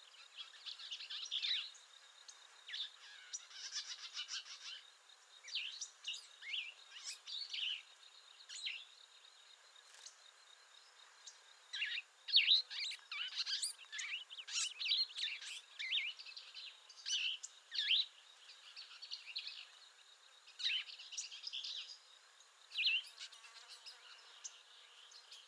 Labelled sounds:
Cassin's Vireo (Vireo cassinii)